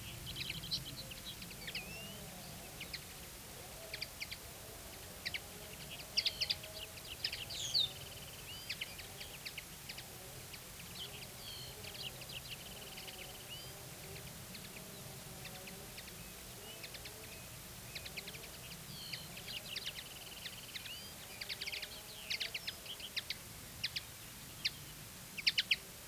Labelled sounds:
Common Linnet (Linaria cannabina)
- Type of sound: song